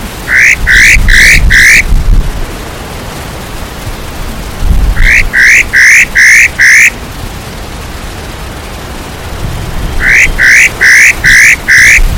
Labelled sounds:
Spot-breasted Parrotbill (Paradoxornis guttaticollis)
- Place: Hong Kong, China
- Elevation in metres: 200
- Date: 2022-04-15 08:00
- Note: escaped